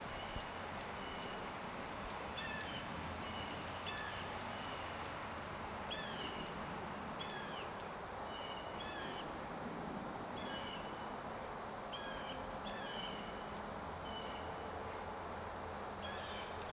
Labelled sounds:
Dark-eyed Junco (Junco hyemalis)
- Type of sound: call
- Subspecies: hyemalis
- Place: Tredyffrin Township (near Wayne), Chester County, Pennsylvania, United States
- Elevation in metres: 50
- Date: 2017-01-18 12:22